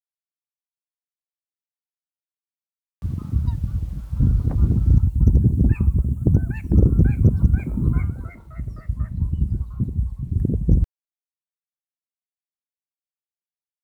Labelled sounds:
Little Crake (Zapornia parva)
- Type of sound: song
- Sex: male
- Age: adult
- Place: Gmina Kórnik (near Kromolice), Poznański, wielkopolskie, Poland
- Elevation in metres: 80
- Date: 2017-04-23 17:30